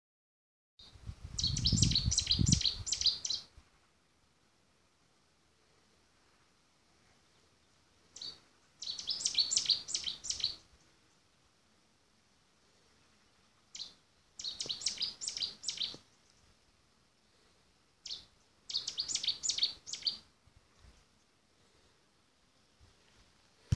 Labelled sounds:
Cetti's Warbler (Cettia cetti)
- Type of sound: song
- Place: Episkopi, Baf, Cyprus
- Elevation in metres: 50
- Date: 2016-01-15 11:00
- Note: In brambles near running river. I was standing 10m away